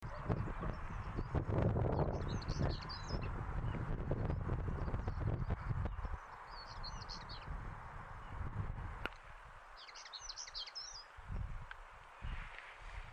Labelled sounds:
European Stonechat (Saxicola rubicola)
- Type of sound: song
- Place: Sete Fontes, São Victor (near Braga) Braga, Portugal
- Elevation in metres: 220
- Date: 2016-03-15 12:57